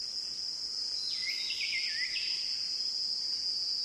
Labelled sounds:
African Emerald Cuckoo (Chrysococcyx cupreus)
- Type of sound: song
- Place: Parc National du Banco, Ivory Coast
- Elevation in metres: 30
- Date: 2016-12-19 11:30
- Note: Unusual song for that species, given in that case every 3-5 minutes by the same individual for a long period of time. Usual song not heard